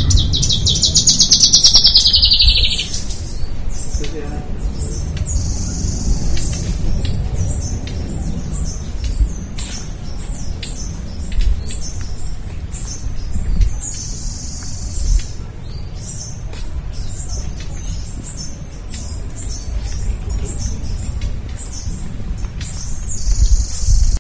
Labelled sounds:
White-sided Flowerpiercer (Diglossa albilatera)
- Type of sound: song